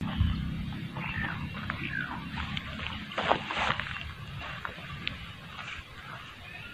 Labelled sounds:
White-crested Helmetshrike (Prionops plumatus)
- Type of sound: call
- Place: Lake Chala, Taveta, Taita-Taveta County, Kenya
- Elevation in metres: 950
- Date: 2022-07-01 1:32